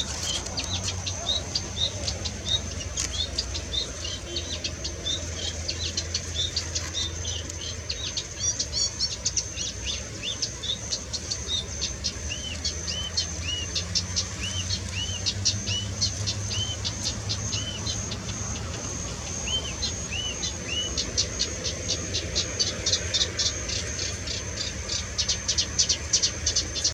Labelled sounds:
African Reed Warbler (Acrocephalus baeticatus)
- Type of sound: song